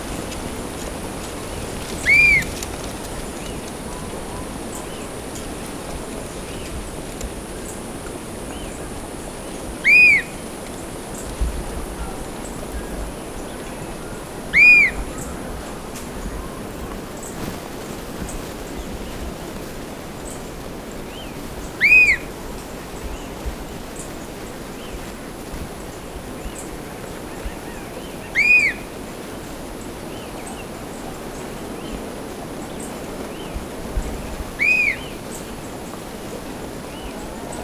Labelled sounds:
White-crested Elaenia (Elaenia albiceps)
- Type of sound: call
- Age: adult
- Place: Olmue, Marga Marga, Valparaíso, Chile
- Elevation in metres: 440
- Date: 2023-01-03 17:00